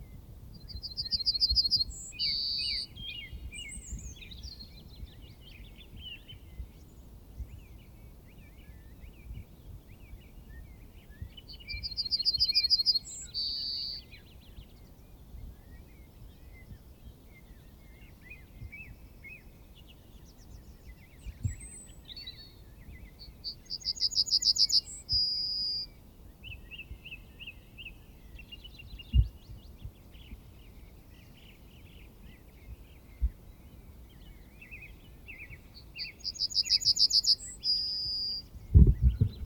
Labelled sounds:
Yellowhammer (Emberiza citrinella)
- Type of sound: song
- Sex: male
- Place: Kismul, Bergen, Vestland, Norway
- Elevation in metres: 60
- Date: 2021-05-02 07:30